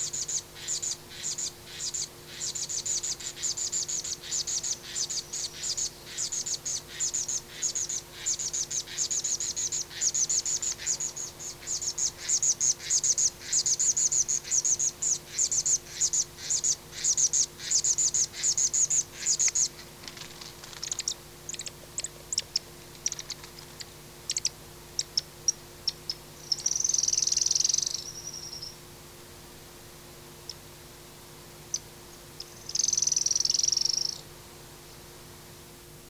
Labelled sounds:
White-browed Tit-Spinetail (Leptasthenura xenothorax)
- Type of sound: call, calls during fight
- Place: Peru Cusco: Abra Malaga (Polylepis woodland), Peru
- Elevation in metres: 4300
- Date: 1983-07-17